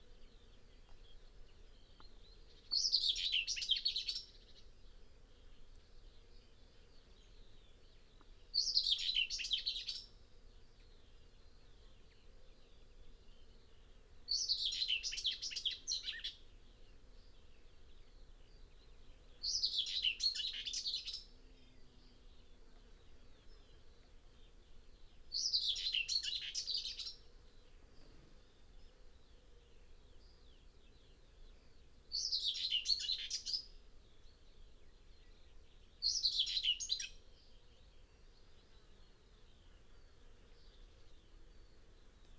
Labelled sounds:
Common Whitethroat (Curruca communis)
- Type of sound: song
- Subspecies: communis
- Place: Ryedale District(near Helperthorpe), North Yorkshire, England, United Kingdom
- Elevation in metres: 80
- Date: 2020-07-12 08:15